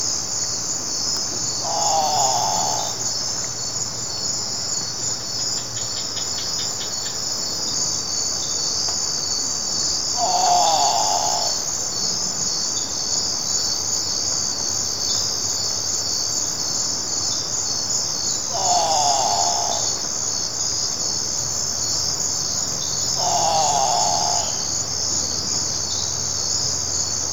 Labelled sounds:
Great Potoo (Nyctibius grandis)
- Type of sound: song
- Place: San Ramón, Provincia de Alajuela, Costa Rica
- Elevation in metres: 320
- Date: 2017-10-03 21:30
- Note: individuo cantando frente a mi casa